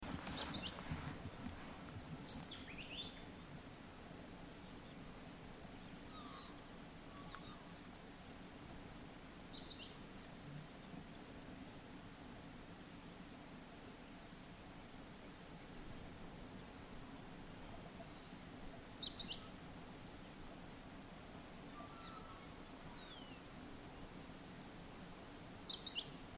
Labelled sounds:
Stubble Quail (Coturnix pectoralis)
- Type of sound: call
- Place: Werribee Treatment Plant, Victoria, Australia
- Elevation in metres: 0
- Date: 2015-10-23 09:00
- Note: A bird calling next to a wheat field